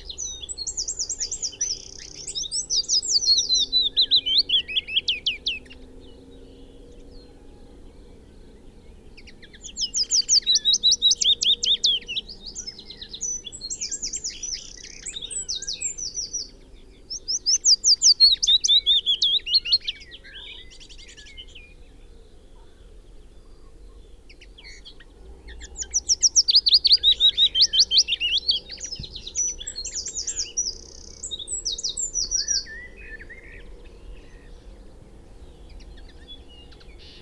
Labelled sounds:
Willow Warbler (Phylloscopus trochilus)
- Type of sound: song